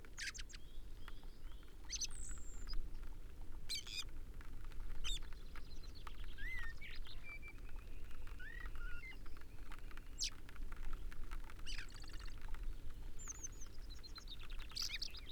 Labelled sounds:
Common Blackbird (Turdus merula)